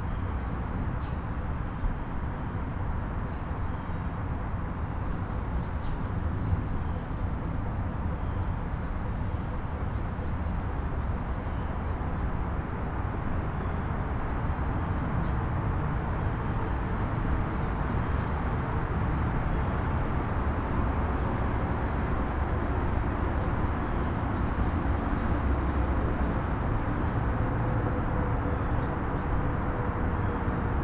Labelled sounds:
Anaxipha exigua
- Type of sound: calling song